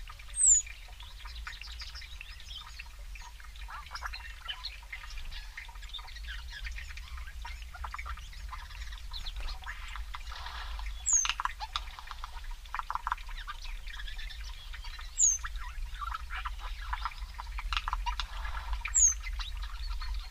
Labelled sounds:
Eurasian Jay (Garrulus glandarius)
- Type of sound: song